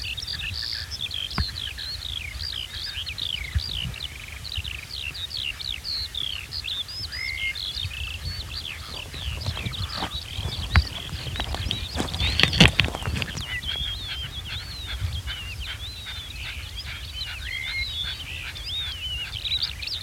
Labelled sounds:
Dupont's Lark (Chersophilus duponti)
- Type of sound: song